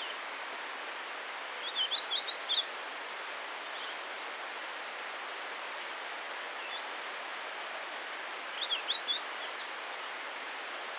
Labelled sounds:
Brown-capped Vireo (Vireo leucophrys)
- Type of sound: song